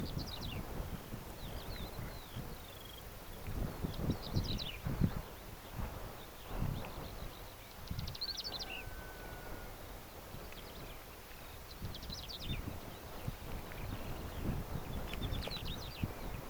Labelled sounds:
Greater Short-toed Lark (Calandrella brachydactyla)
- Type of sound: song
- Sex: male
- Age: adult
- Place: Nouveau Carton / Crau S, France
- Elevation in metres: 20
- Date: 2021-05-22 14:02
- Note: Alouette Calandrelle Plaine de Crau